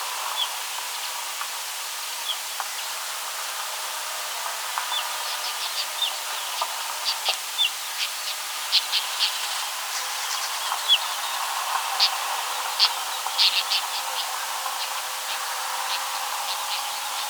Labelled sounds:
Western Black-eared Wheatear (Oenanthe hispanica)
- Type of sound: alarm call, call, dry call, whistle call
- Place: Tudela (near Ablitas), Navarra, Navarra, Spain
- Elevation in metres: 380
- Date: 2018-07-03 07:00